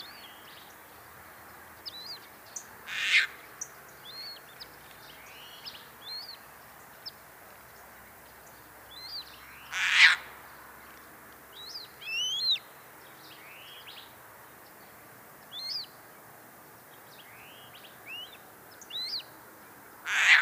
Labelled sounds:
Caspian Tern (Hydroprogne caspia)
- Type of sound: flight call